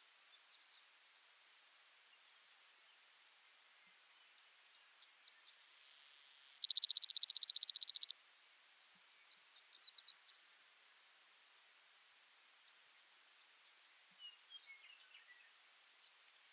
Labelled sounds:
Brewer's Sparrow (Spizella breweri)
- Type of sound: song